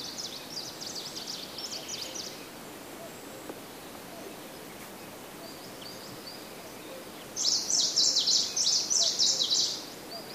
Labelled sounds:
Green Warbler (Phylloscopus nitidus)
- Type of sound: song